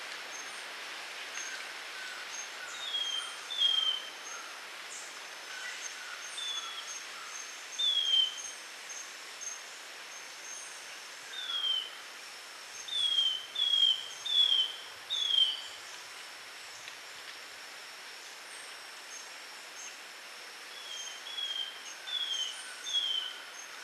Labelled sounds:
Alagoas Antwren (Myrmotherula snowi)